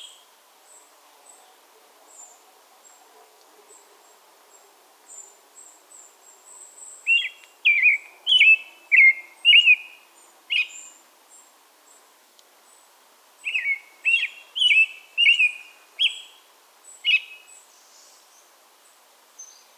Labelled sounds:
American Robin (Turdus migratorius)